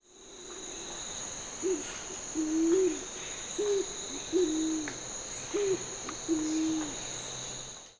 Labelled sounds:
Scaled Pigeon (Patagioenas speciosa)
- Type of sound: song
- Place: Arutam community, Ecuador
- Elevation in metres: 950
- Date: 2015-02-13 16:30